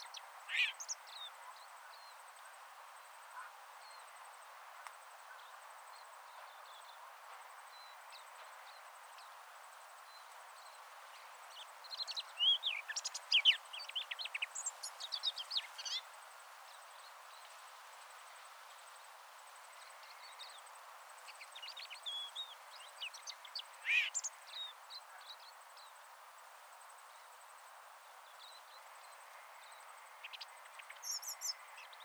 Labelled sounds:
Silvereye (Zosterops lateralis)